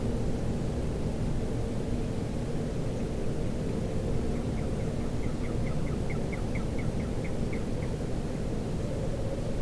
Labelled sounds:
Yellow-billed Cuckoo (Coccyzus americanus)
- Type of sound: flight call, nocturnal flight call
- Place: Dover, Kent County, Delaware, United States
- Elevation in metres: 10
- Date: 2016-05-25 02:30